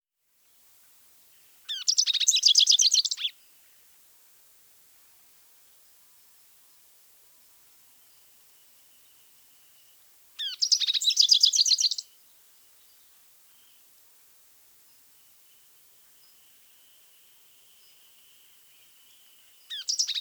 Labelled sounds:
Rufous-crowned Sparrow (Aimophila ruficeps)
- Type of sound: song
- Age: adult
- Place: Otay Mountain, near Dulzura, San Diego County, California, United States
- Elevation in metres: 1000
- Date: 2023-05-08 06:24